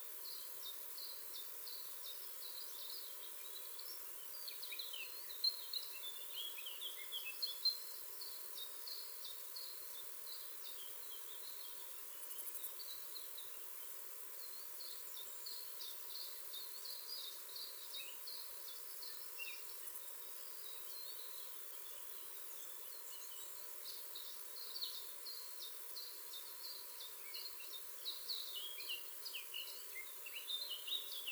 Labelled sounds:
Eurasian Blackcap (Sylvia atricapilla)
- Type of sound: song